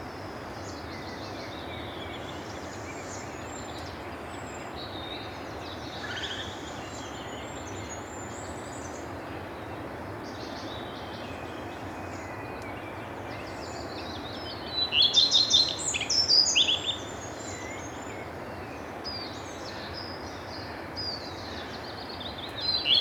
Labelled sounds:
Common Redstart (Phoenicurus phoenicurus)
- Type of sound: song